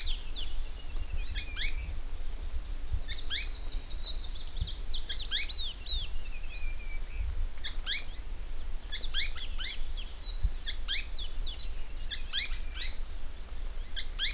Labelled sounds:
Azara's Spinetail (Synallaxis azarae)
- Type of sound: song
- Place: Calacali, 1.5Km desde la "Y a Moraspungo, Hacienda grande Amarilla, Ecuador
- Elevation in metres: 3000
- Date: 2023-05-21 06:18